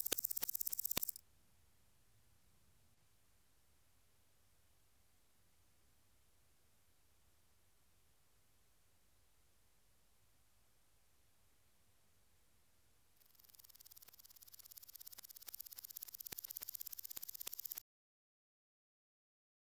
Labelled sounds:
Woodland Grasshopper (Omocestus rufipes)
- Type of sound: calling song